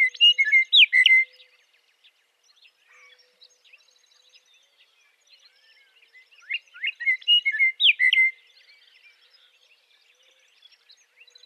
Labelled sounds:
Scott's Oriole (Icterus parisorum)
- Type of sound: dawn song